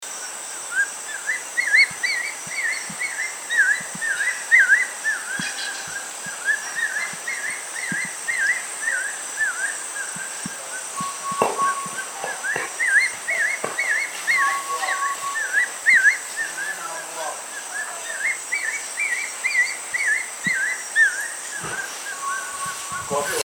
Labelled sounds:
Crowned Eagle (Stephanoaetus coronatus)
- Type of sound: song
- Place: Ankasa NR, Ghana
- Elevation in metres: 100
- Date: 2016-04-10